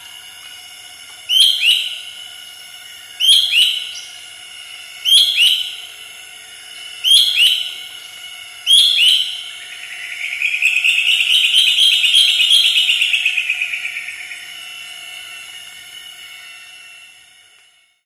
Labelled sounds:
Malaysian Hawk-Cuckoo (Hierococcyx fugax)
- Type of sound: song